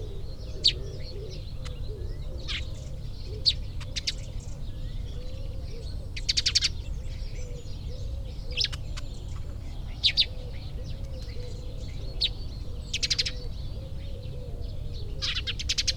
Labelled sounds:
Eurasian Tree Sparrow (Passer montanus)
- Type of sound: call